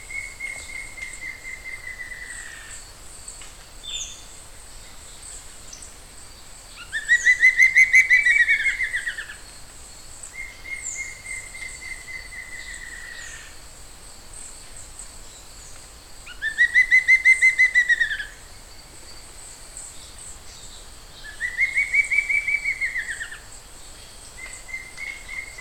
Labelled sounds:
Spot-breasted Antvireo (Dysithamnus stictothorax)
- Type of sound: song